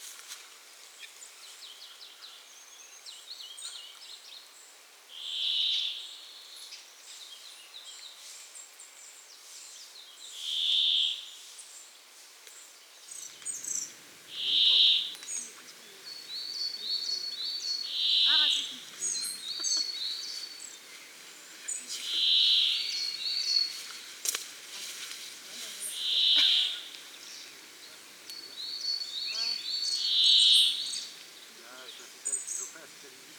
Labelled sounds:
Dark-sided Flycatcher (Muscicapa sibirica)
- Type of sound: call